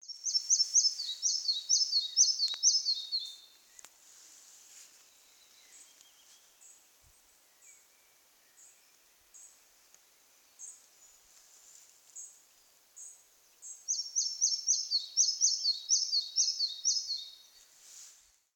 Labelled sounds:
Red-breasted Flycatcher (Ficedula parva)
- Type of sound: call, song
- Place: Kisa, Kinda Municipality, Östergötlands län, Sweden
- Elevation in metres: 140
- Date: 2021-05-24 09:37